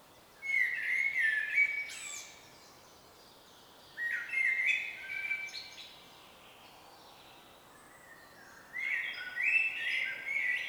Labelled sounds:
Common Blackbird (Turdus merula)
- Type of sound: song